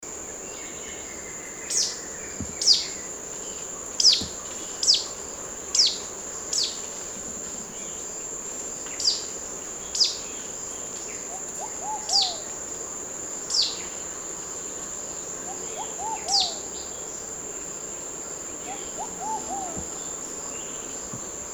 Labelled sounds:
Black-throated Antbird (Myrmophylax atrothorax)
- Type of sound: call
- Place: Villa Carmen Research Station, Peru
- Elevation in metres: 500
- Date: 2018-05-26 10:54
- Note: Bird not seen but well-recorded; believed to be this species. ID corrected by Dan Lane